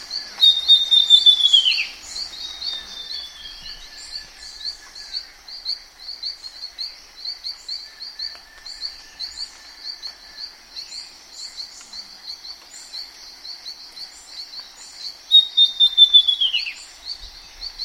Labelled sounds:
Southern Chestnut-tailed Antbird (Sciaphylax hemimelaena)
- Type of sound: song
- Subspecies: hemimelaena
- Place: Lago Lindo, San Martin, Peru
- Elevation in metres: 650
- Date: 2014-05-21 08:30